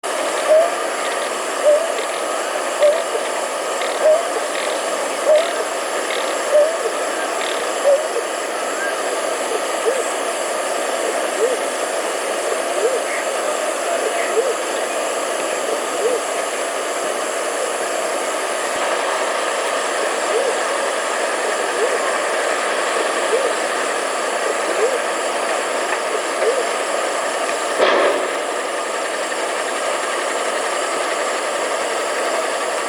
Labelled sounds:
Greater Painted-snipe (Rostratula benghalensis)
- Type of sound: call
- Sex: female
- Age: adult
- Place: Marina East Drive, Singapore
- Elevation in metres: 0
- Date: 2022-01-06 20:00
- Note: There were many greater painted snipe families in the vicinity, but all hidden within an expanse of thick secondary undergrowth and mimosa, next to a few shallow ponds on cleared land. The shallow ponds were created by several weeks of frequent rain. However at nightfall, the GPSs would begin calling, and also venture out into the shallow ponds to forage and feed